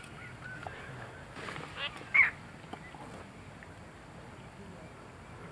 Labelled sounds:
Little Bittern (Ixobrychus minutus)
- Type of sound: call
- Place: Chablais de Cudrefin, Switzerland
- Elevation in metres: 420
- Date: 2015-09-06 20:54